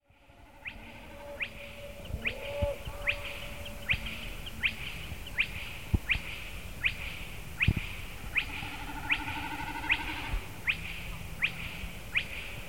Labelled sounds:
Spotted Crake (Porzana porzana)
- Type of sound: song
- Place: Kristinehamn Municipality, Värmlands län, Sweden
- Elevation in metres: 50
- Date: 2019-06-07 23:40